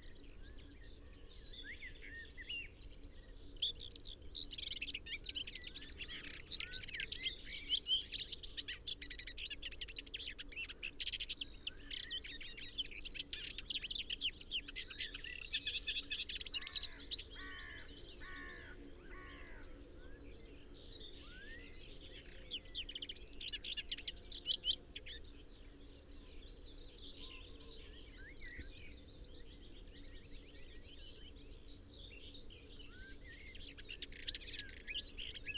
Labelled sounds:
Lesser Whitethroat (Curruca curruca)
- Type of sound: song